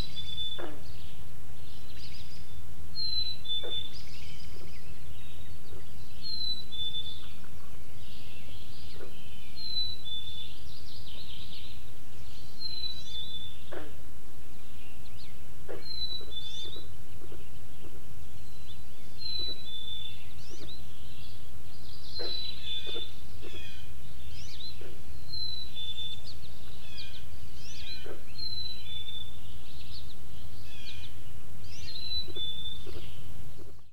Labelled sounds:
Black-capped Chickadee (Poecile atricapillus)